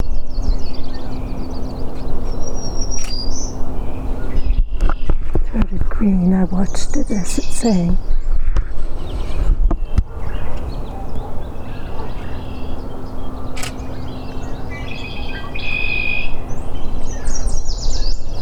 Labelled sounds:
Black-throated Green Warbler (Setophaga virens)
- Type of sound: Both first and second category songs, song
- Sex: male
- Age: adult
- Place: Wells Township (near Wells), Delta County, Michigan (North Shore Boat Launch, Escanaba), United States
- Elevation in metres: 180
- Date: 2021-05-10 08:00
- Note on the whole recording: No modification except for trimming. At 37 seconds one 2nd category song. The rest are 1st category songs, and they start at 2 seconds. Songs are interspersed with those of a Yellow Warbler. There is also a train whistle and camera clicks (photo of this bird is on Flickr). It was about 7 meters up in a deciduous tree that is just starting to leaf out. Temperature was about 33 degrees F, and it was clear at that time. WAVE file converted to MP3 file